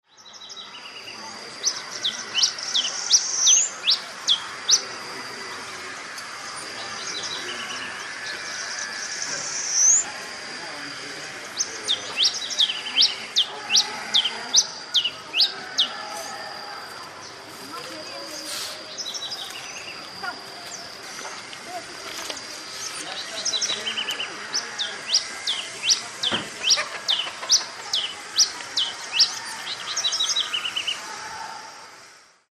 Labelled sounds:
Red Pileated Finch (Coryphospingus cucullatus)
- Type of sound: song
- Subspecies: fargoi
- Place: 28 de mayo, Yacuambi, Zamora-Chinchipe, Ecuador
- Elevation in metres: 1100
- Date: 2015-05-22 07:30